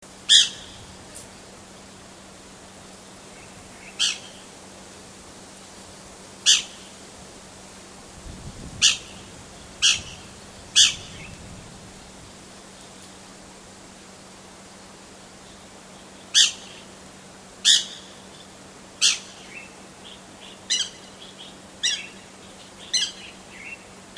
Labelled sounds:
Piapiac (Ptilostomus afer)
- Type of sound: call
- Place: Yei Town, 160 Kms SW of Juba, South Sudan
- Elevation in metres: 840
- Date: 2012-03-11
- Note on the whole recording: In Yei UN Guesthouse grounds, urban habitat. With 4 other adults and one juvenile with orange bill. 40 degrees centigrade, end of very hot dry season.Photographed